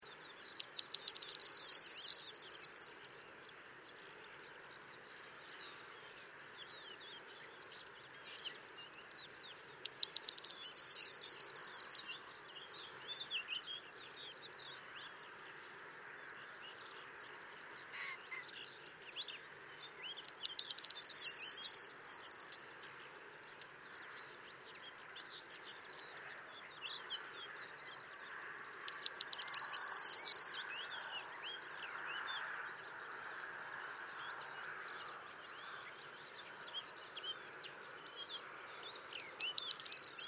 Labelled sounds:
Corn Bunting (Emberiza calandra)
- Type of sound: song
- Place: L'Anoia (near Veciana), Barcelona, Cataluña, Spain
- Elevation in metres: 550
- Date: 2017-04-11 09:30